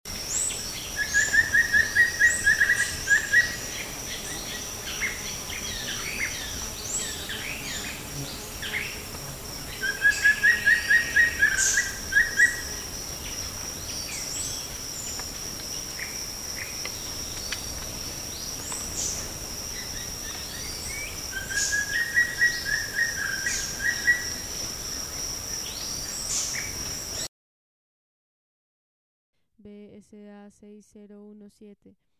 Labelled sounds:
Wing-barred Piprites (Piprites chloris)
- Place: PNN Chiribiquete, cunaré- Amú, Colombia
- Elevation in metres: 350
- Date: 2001-01-02